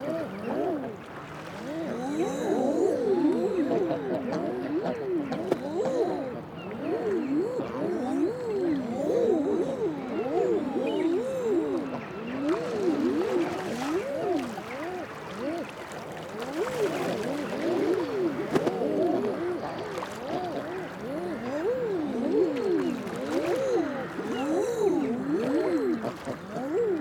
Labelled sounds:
Common Eider (Somateria mollissima)
- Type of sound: call
- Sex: female, male
- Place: Amble, Northumberland, England, United Kingdom
- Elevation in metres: 0
- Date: 2006-02-11 07:00
- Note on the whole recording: group 20 in harbour